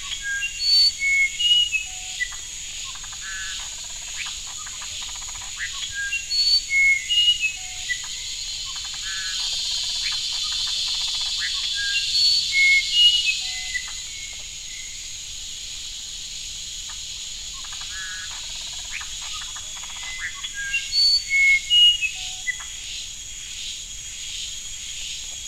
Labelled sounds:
Musician Wren (Cyphorhinus arada)
- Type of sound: song